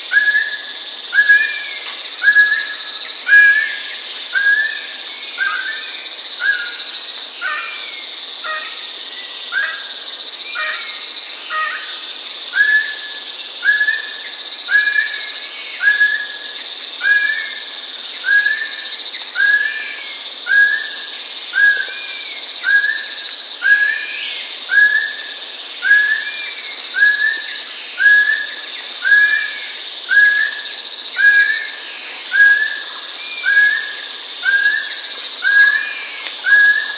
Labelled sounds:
Rufous-collared Kingfisher (Actenoides concretus)
- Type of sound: song